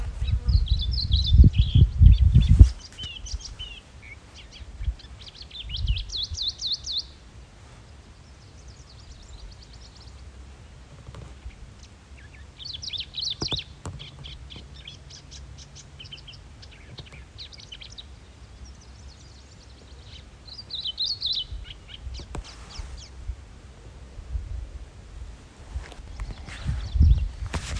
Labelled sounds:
Yellow-bellied Eremomela (Eremomela icteropygialis)
- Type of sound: song
- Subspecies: polioxantha
- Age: adult
- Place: Dr JS Moroka Local Municipality, Nkangala, Mpumalanga, South Africa
- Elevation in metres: 950
- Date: 2020-09-24 11:50
- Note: One bird calling, with mimicry thrown in - Acacia Pied Barbet, Neddicky amongst others